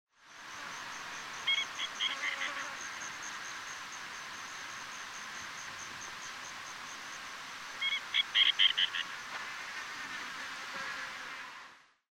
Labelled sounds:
White-throated Francolin (Campocolinus albogularis)
- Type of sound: call
- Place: Minyanya plain, North-western province, Zambia
- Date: 2019-09-24 09:00